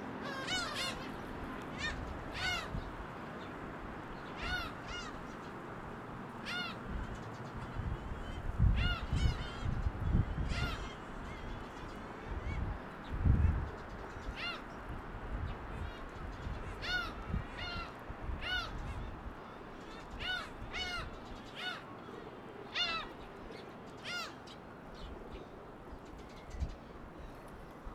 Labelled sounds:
Black-tailed Gull (Larus crassirostris)
- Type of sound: call